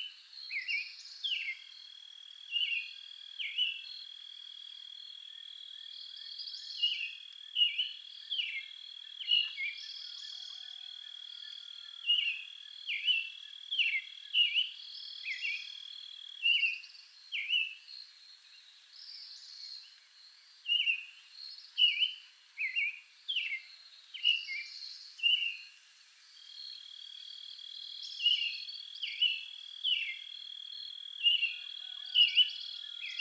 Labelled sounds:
Summer Tanager (Piranga rubra)
- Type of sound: song